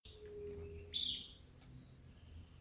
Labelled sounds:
Scalloped Woodcreeper (Lepidocolaptes falcinellus)
- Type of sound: call
- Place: Horto Botânico Irmão Teodoro Luis, Capão do Leão, Rio Grande do Sul, Brazil
- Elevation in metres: 20
- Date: 2019-10-08 10:00